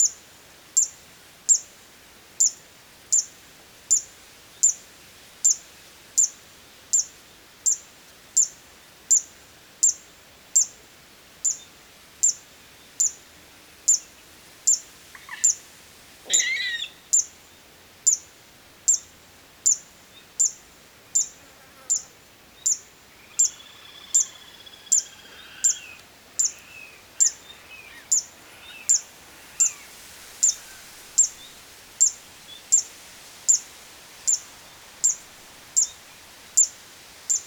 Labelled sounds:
Zitting Cisticola (Cisticola juncidis)
- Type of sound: flight call